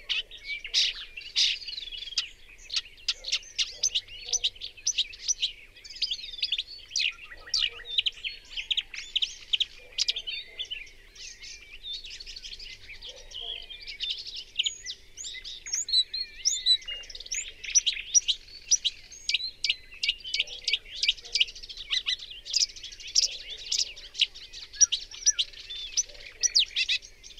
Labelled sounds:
Marsh Warbler (Acrocephalus palustris)
- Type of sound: song